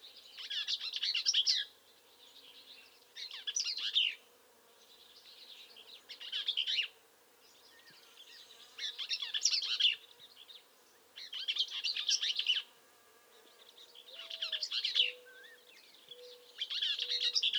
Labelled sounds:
Bell's Vireo (Vireo bellii)
- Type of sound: song